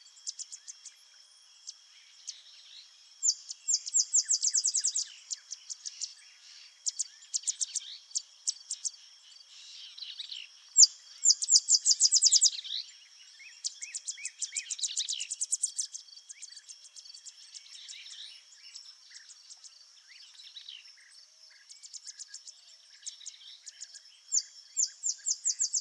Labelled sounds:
Rufous-winged Sparrow (Peucaea carpalis)
- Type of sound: song